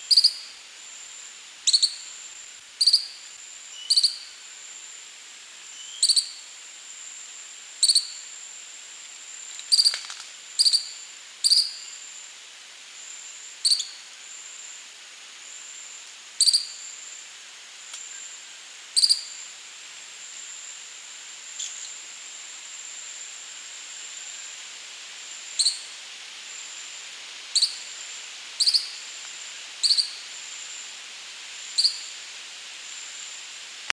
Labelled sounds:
Short-tailed Pygmy Tyrant (Myiornis ecaudatus)
- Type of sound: call